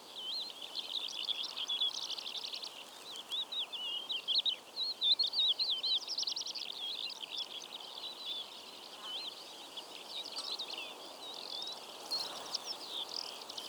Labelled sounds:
Mediterranean Short-toed Lark (Alaudala rufescens)
- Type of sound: call, flight call, song
- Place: Aljarafe (near Isla Mayor), Sevilla, Andalucía, Spain
- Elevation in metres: 0
- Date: 2018-05-07 09:00